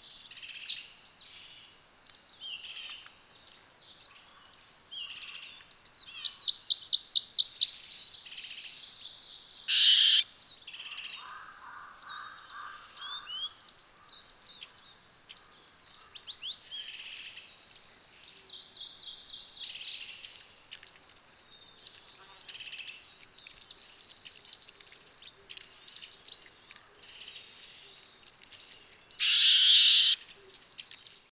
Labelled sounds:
Kashmir Nuthatch (Sitta cashmirensis)
- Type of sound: call